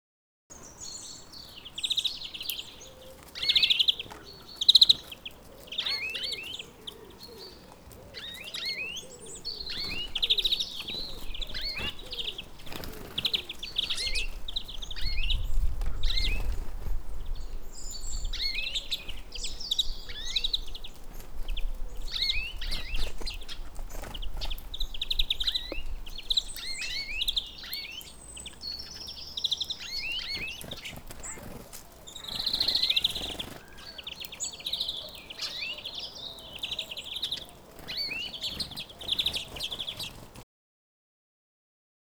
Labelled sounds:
European Greenfinch (Chloris chloris)
- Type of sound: call
- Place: Gmina Lipowiec Kościelny (near Mława), Mława County, Masovian Voivodeship, Poland
- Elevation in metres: 140
- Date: 2021-04-04 12:00